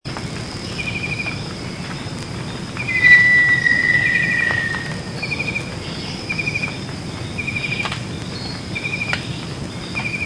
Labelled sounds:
Little Tinamou (Crypturellus soui)
- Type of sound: song
- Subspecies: albigularis
- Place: Engenho Jussará, Gravatá, Pernambuco, Brazil
- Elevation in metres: 700
- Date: 2005-04-23 05:49
- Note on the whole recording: interior of humid forest